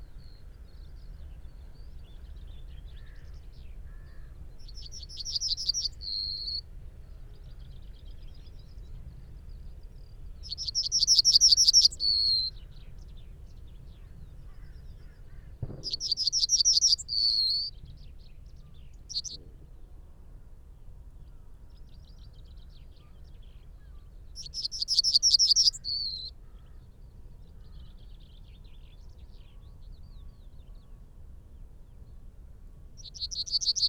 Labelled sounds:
Yellowhammer (Emberiza citrinella)
- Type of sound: song